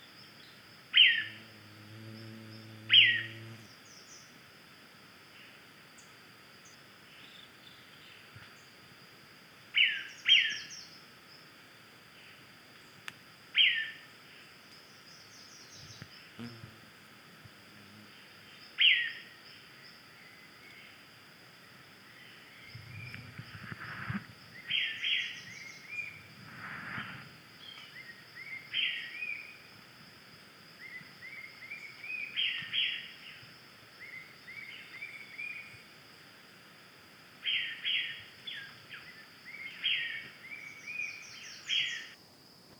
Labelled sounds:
Yungas Manakin (Chiroxiphia boliviana)
- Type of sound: song